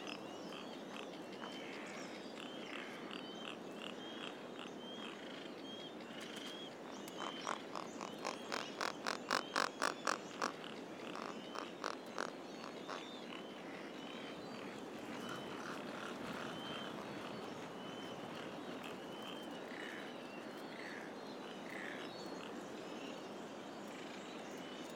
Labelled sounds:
Brown Noddy (Anous stolidus)
- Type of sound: call